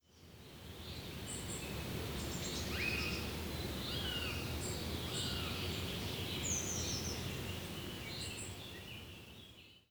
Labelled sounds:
Northern Goshawk (Accipiter gentilis)
- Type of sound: call
- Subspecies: gentilis
- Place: Naturpark Stromberg-Heuchelberg, Baden-Württemberg, Germany
- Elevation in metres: 400
- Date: 2020-05-31 08:24
- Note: Unattended recording from frequently used forest track in mixed forest. Equipment: Sony PCM-D100. Volume +10 dB. Not exact location due to conservation. Extract of (not yet uploaded). Under the wings of Northern Goshawk - Soundscapes